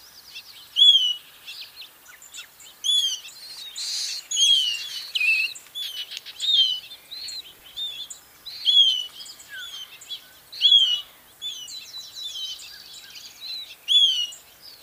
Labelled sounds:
Say's Phoebe (Sayornis saya)